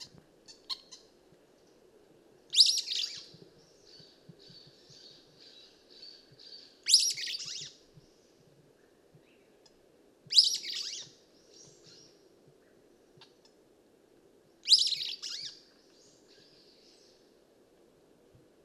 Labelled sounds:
Sulphur-bellied Flycatcher (Myiodynastes luteiventris)
- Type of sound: call